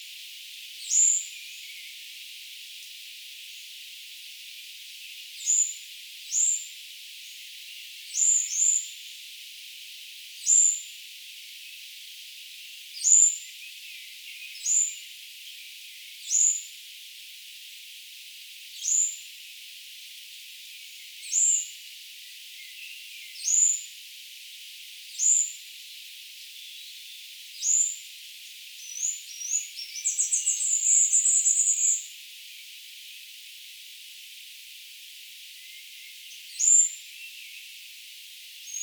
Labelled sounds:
Madeira Firecrest (Regulus madeirensis)
- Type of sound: call, song
- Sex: male
- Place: Parque natural do ribeiro Frio, Madeira, Portugal
- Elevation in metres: 650
- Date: 2014-08-04 13:23
- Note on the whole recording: male bird calling diagnostic tsuit-call and singing